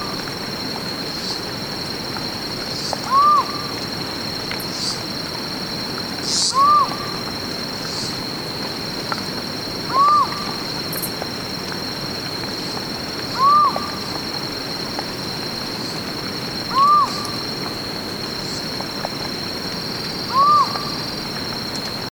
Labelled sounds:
Collared Forest Falcon (Micrastur semitorquatus)